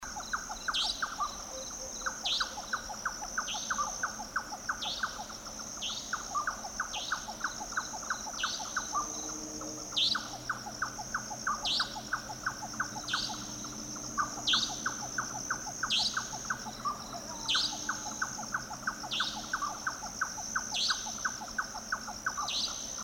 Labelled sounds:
Savanna Nightjar (Caprimulgus affinis)
- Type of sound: call, flight call, song
- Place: Pale-Velsao, Goa, India
- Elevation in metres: 10
- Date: 2016-02-20 06:30
- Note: Savanna & Jungle Nightjar seen.Jerdon's heard only